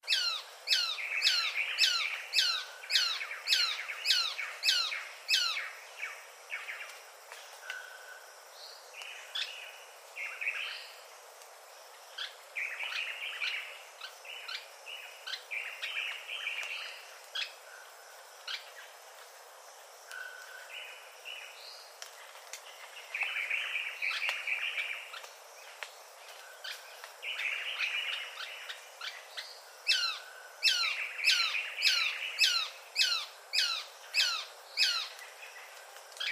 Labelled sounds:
Ochre-bellied Flycatcher (Mionectes oleagineus)
- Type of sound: call
- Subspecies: oleagineus
- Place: Reserva Ecológica de Guapi Açu (REGUA), RJ, Brazil
- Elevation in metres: 400
- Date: 2015-10-28 10:30